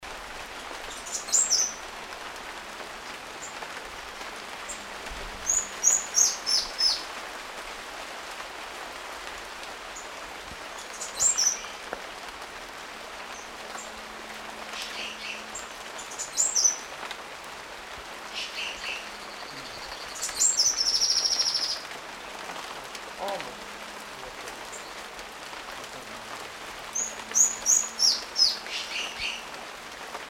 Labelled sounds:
Common Bush Tanager (Chlorospingus flavopectus)
- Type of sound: song
- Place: Fortuna, Antenna Road, Panama
- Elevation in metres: 1000
- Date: 2011-02-17